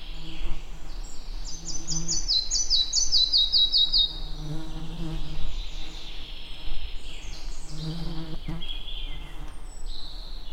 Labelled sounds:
Red-breasted Flycatcher (Ficedula parva)
- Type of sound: song